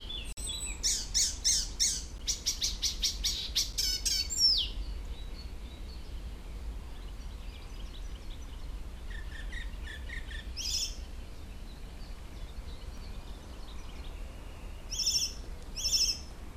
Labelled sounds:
Icterine Warbler (Hippolais icterina)
- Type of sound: song
- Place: Dahme-Heideseen (near Storkow (Mark)), Brandenburg, Germany
- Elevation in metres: 30
- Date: 2014-05-17 05:40